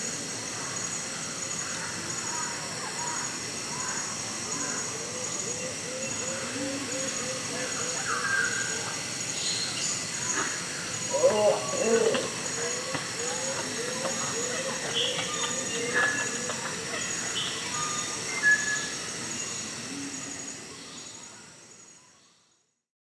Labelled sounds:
Wompoo Fruit Dove (Ptilinopus magnificus)
- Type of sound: song